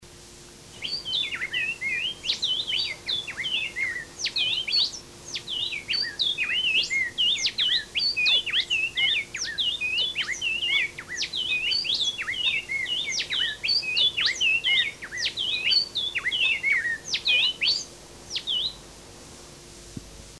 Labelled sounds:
Inca Wren (Pheugopedius eisenmanni)
- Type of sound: songs 3-4 birds
- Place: Cuzco: 'Inca Trail' between Wynnawaynu and Machu Picchu, Peru
- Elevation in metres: 2500
- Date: 1983-07-06